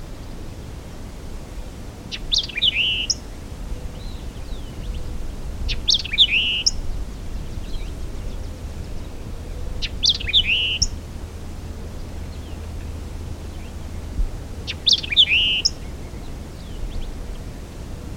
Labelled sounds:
White-eyed Vireo (Vireo griseus)
- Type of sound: song